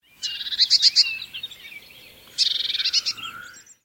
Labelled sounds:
Eurasian Blue Tit (Cyanistes caeruleus)
- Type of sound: call
- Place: Pitkäruoho, Jyväskylä, Central Finland, Finland
- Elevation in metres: 80
- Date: 2008-05-25 07:00